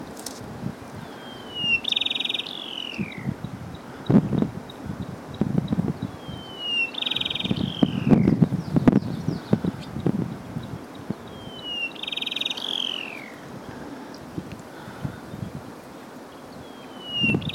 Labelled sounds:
African Rock Pipit (Anthus crenatus)
- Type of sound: song
- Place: Bothasberg, Amakulu, Petrusburg, Free State, South Africa
- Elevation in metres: 1300
- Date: 2014-11-12 09:00